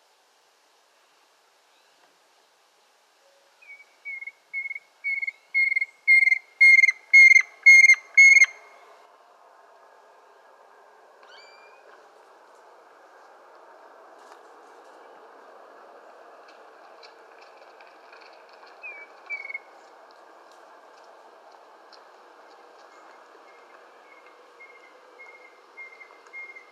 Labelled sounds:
Eared Quetzal (Euptilotis neoxenus)